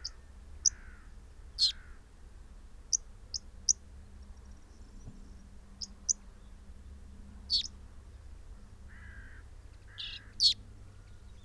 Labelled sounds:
Corn Bunting (Emberiza calandra)
- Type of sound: call